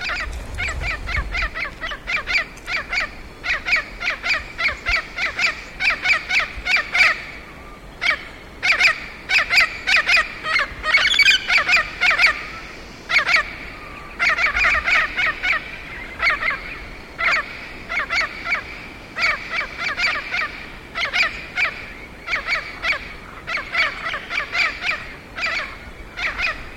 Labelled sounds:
Scaly-naped Amazon (Amazona mercenarius)
- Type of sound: flight call